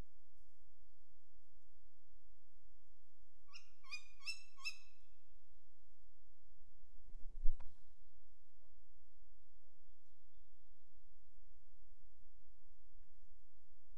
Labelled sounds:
Tawny Owl (Strix aluco)
- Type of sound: call